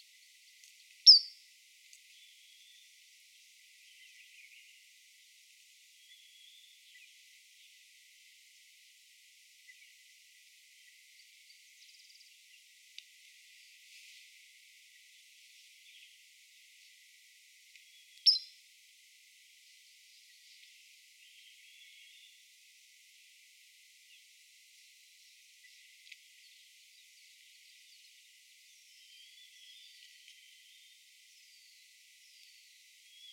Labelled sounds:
Three-banded Plover (Charadrius tricollaris)
- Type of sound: call